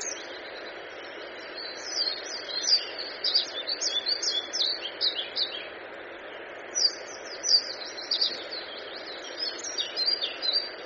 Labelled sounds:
European Pied Flycatcher (Ficedula hypoleuca)
- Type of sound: song